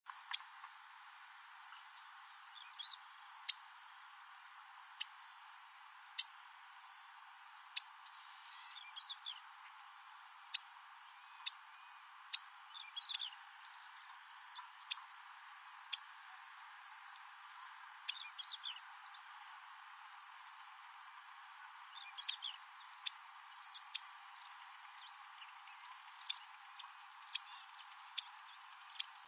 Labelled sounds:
Baikal Bush Warbler (Locustella davidi)
- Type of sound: call
- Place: Tambon Mae Tha, Amphoe Mae Tha, Chang Wat Lampang, Thailand
- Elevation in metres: 280
- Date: 2017-11-21 17:30